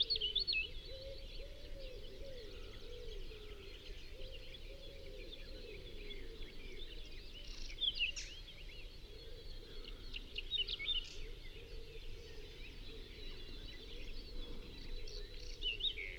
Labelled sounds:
Whinchat (Saxicola rubetra)
- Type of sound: song